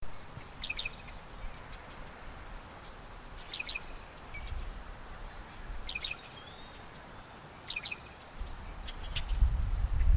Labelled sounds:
Loggerhead Shrike (Lanius ludovicianus)
- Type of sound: call
- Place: Sugar Land, Fort Bend County, Texas, United States
- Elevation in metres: 20
- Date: 2015-04-14 18:41
- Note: On a light post